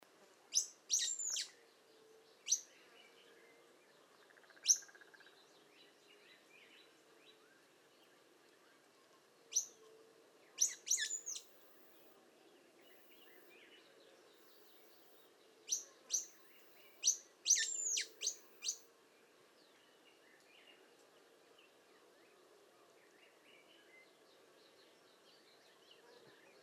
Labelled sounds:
Sulphur-bellied Flycatcher (Myiodynastes luteiventris)
- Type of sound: call
- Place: Parque La Colorada, Álamos, Sonora, Mexico
- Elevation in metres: 420
- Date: 2018-07-23 18:49
- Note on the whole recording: 5m up under the canopy of short TDF